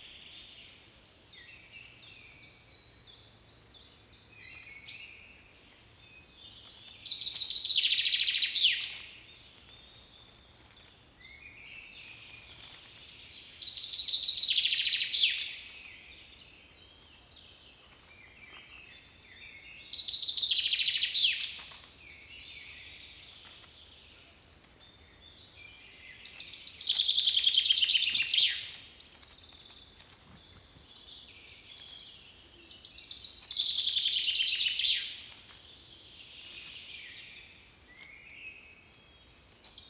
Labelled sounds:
Common Chaffinch (Fringilla coelebs)
- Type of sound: song